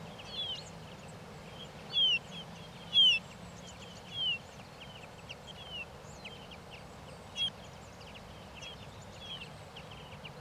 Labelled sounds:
Eurasian Bullfinch (Pyrrhula pyrrhula)
- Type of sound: flight call
- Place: Carolles, Manche, Normandie, France
- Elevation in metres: 40
- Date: 2021-10-27 11:00